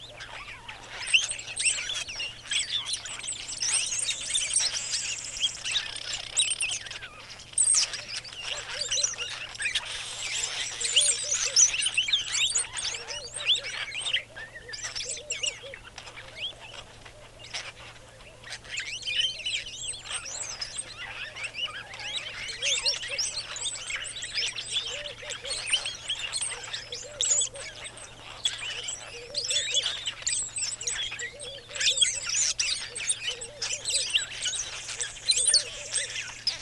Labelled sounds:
Wattled Starling (Creatophora cinerea)
- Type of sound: call
- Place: Bloemfontein, Free State, South Africa
- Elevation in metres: 1300
- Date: 2018-07-09 14:54